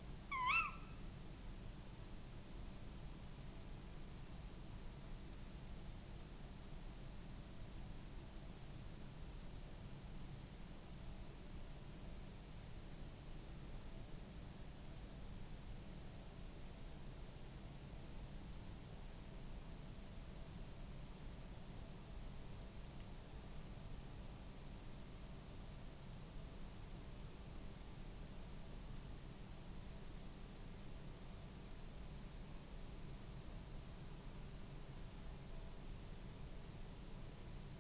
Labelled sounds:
Tawny Owl (Strix aluco)